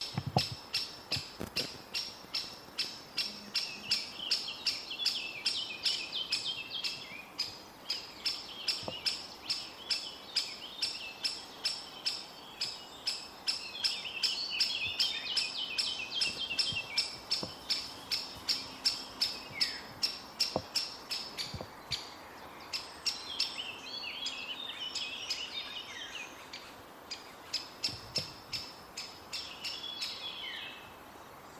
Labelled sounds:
Great Spotted Woodpecker (Dendrocopos major)
- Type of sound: alarm call
- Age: adult
- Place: Culoz, Ain, Auvergne-Rhône-Alpes, France
- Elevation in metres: 240
- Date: 2021-05-23 10:00